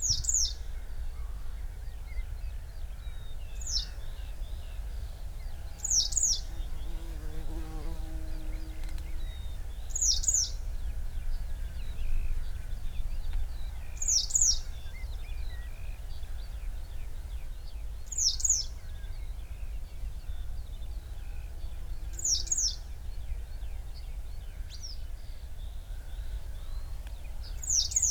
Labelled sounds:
Western Yellow Wagtail (Motacilla flava)